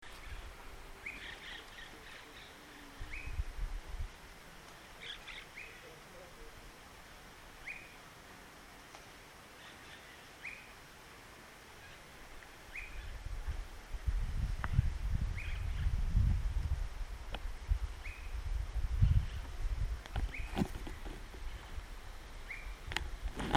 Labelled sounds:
Brown-crested Flycatcher (Myiarchus tyrannulus)
- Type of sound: call
- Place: La Paz, Departamento de La Paz, Honduras
- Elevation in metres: 900
- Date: 2018-02-18 04:00
- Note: This bird is probably a winter visitor, probably the magister subspecies from southern US or northern Mexico